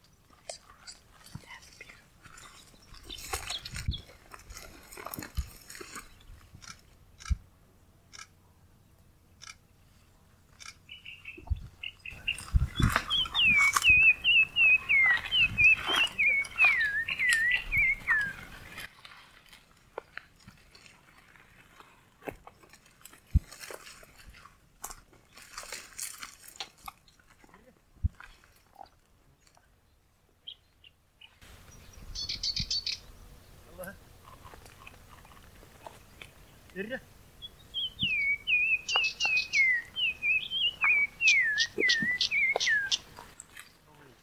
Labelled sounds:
Black-crowned Tchagra (Tchagra senegalus)
- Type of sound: song